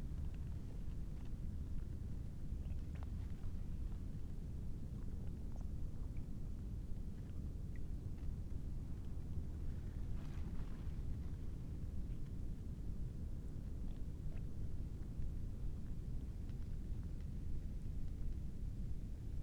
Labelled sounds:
Common Frog (Rana temporaria)
- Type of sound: advertisement call